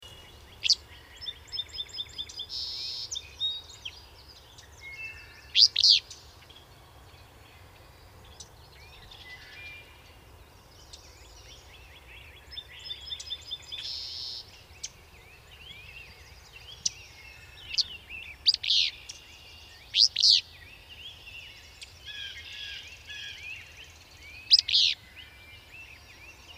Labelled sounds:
Willow Flycatcher (Empidonax traillii)
- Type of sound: song
- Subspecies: traillii
- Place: United States Foss Farm, Durham, Strafford Co., New Hampshire, United States
- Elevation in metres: 100
- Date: 2010-05-20 08:00